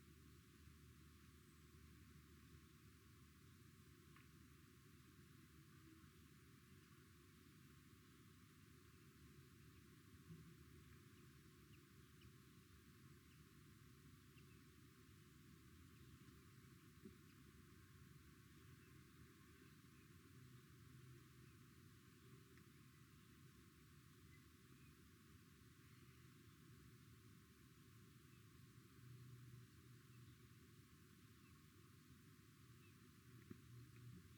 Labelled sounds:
Common Chaffinch (Fringilla coelebs)